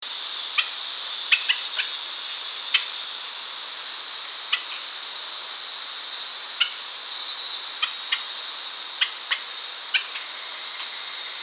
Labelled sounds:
Black-cheeked Ant Tanager (Habia atrimaxillaris)
- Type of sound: call
- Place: Esquinas lodge, Piedras Blancas NP, Puntarenas, Costa Rica
- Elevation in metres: 260
- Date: 2016-12-11 10:22